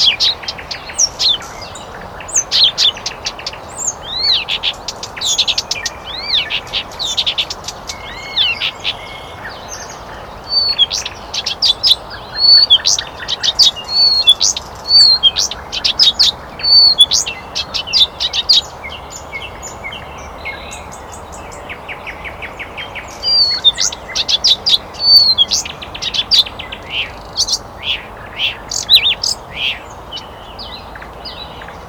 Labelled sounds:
Blyth's Reed Warbler (Acrocephalus dumetorum)
- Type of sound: song